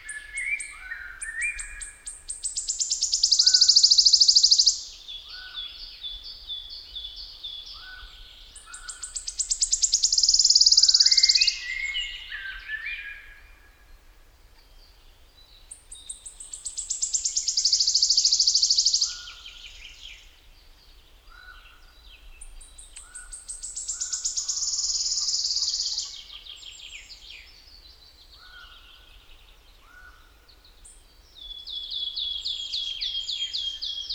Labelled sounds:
Wood Warbler (Phylloscopus sibilatrix)
- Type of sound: song